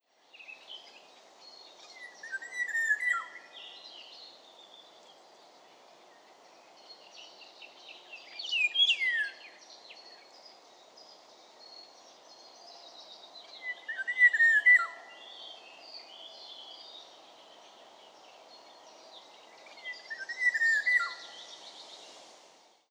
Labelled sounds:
Eurasian Golden Oriole (Oriolus oriolus)
- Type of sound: call, song
- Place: Ravlunda skjutfält, Skåne, Sweden
- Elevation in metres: 30
- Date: 2019-05-29 07:00